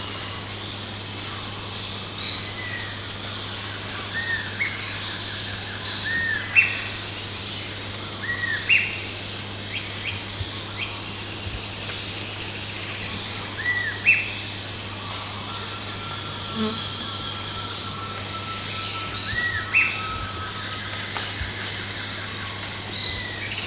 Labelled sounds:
White-rumped Sirystes (Sirystes albocinereus)
- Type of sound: call